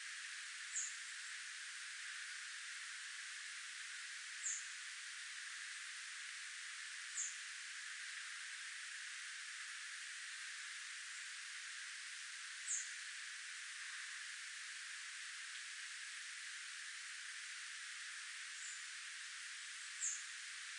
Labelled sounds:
Hawfinch (Coccothraustes coccothraustes)
- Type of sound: call